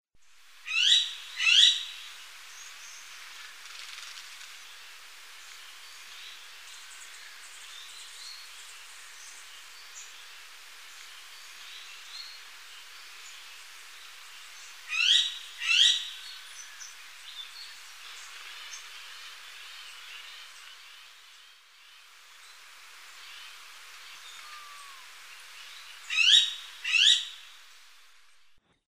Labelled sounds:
Crimson-mantled Woodpecker (Colaptes rivolii)
- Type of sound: call
- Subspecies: brevirostris
- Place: Santo Domingo: Chiriboga road at 1800-1900 m, Ecuador
- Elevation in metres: 1900
- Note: Moore et al. 2013: Bird Sounds of Ecuador DVD Last interval shortened